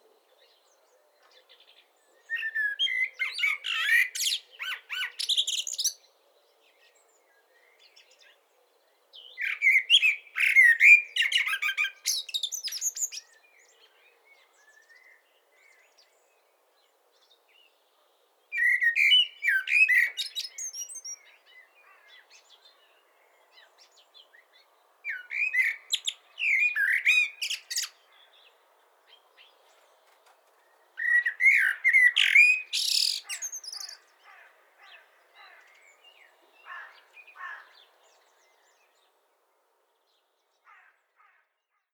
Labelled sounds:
Common Blackbird (Turdus merula)
- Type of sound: song